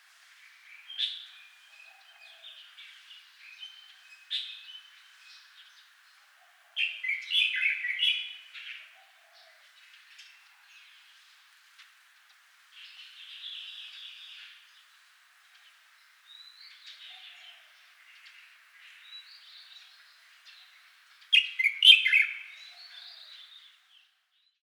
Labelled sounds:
Light-vented Bulbul (Pycnonotus sinensis)